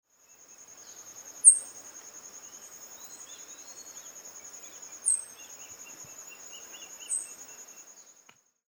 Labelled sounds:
Blue Dacnis (Dacnis cayana)
- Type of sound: song
- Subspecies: callaina
- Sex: female
- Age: adult
- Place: Paso Real Tours (near Naranjito), Provincia de Puntarenas, Costa Rica
- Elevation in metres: 360
- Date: 2021-10-10 08:30